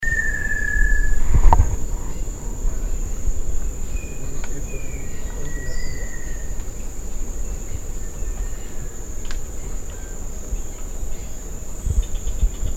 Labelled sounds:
Little Tinamou (Crypturellus soui)
- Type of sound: song
- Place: Bahía Solano, Choco, Colombia
- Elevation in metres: 70
- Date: 2012-11-22 07:00